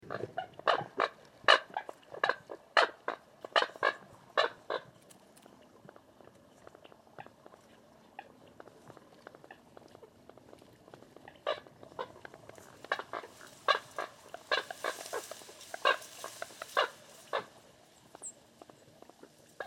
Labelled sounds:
American Coot (Fulica americana)
- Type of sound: call
- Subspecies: americana
- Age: adult
- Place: San Bernardino National Wildlife Refuge, Cochise County, Arizona, United States
- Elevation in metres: 1100
- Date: 2021-01-17 11:44
- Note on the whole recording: several individuals interacting inside a cattail bed; major parts are at start and after 1:50